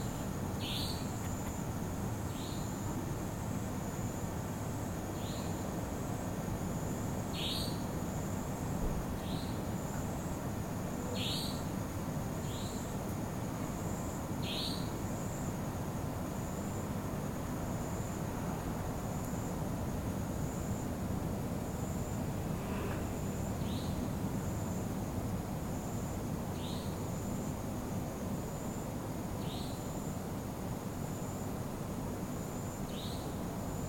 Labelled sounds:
Savanna Nightjar (Caprimulgus affinis)
- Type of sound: call